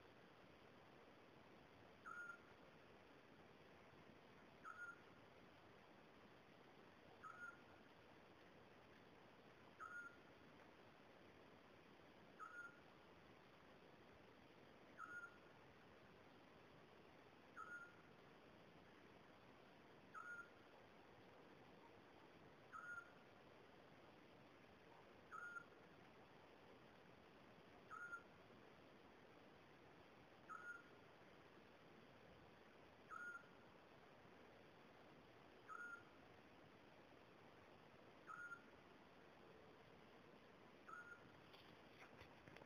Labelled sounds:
Eurasian Scops Owl (Otus scops)
- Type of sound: call